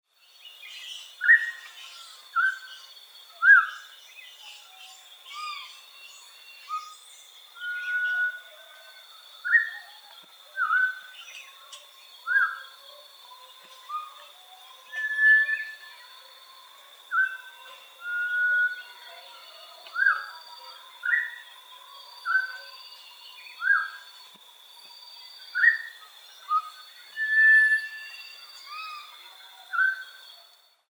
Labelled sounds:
Brown Illadopsis (Illadopsis fulvescens)
- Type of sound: call, song
- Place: Bigodi Swamp, southeast of Kibale NP, Bunyoro, Uganda
- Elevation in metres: 1200
- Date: 2015-03-06 06:30
- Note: Same individuals featured in XC265442. Habitat: secondary evergreen forest, swamp, garden